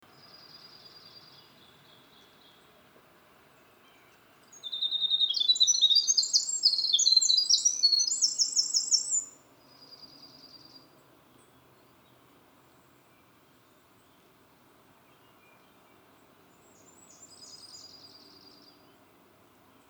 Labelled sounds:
Winter Wren (Troglodytes hiemalis)
- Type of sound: song
- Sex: male
- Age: adult
- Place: Miller State Park (near Peterborough), Hillsborough County, New Hampshire, United States
- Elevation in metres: 460
- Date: 2020-07-16 08:30